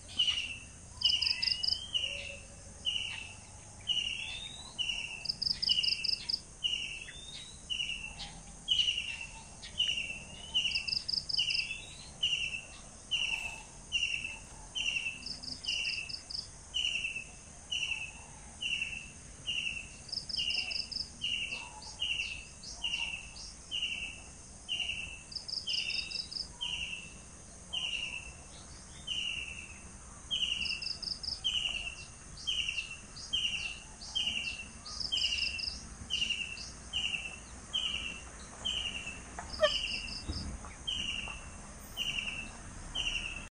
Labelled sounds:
White-throated Kingfisher (Halcyon smyrnensis)